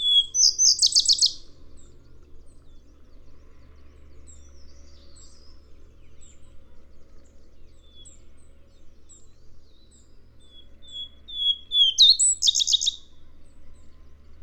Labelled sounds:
Indian Blue Robin (Larvivora brunnea)
- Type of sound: song